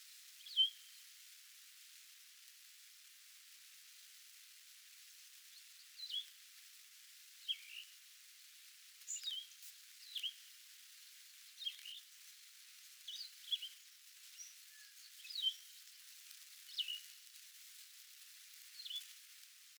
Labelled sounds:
Cassin's Vireo (Vireo cassinii)
- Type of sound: song